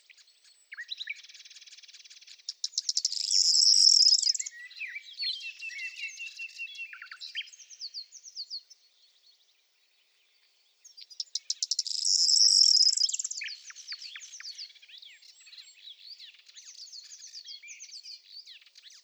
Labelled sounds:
Corn Bunting (Emberiza calandra)
- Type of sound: song